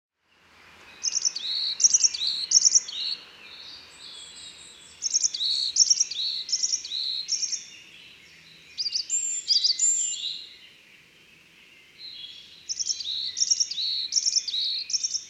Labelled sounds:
Varied Tit (Sittiparus varius)
- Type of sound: song
- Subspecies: varius
- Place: Kirishima forest, Japan
- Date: 2015-05-24 16:30